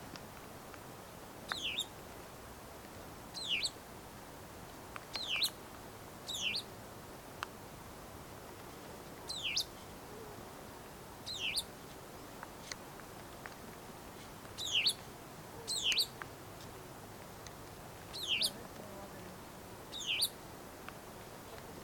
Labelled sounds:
Hutton's Vireo (Vireo huttoni)
- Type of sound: song
- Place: Ramsey Canyon Preserve Overlook, Cochise County, Arizona, United States
- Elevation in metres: 1900
- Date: 2015-09-06 14:20
- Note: Pine-oak habitat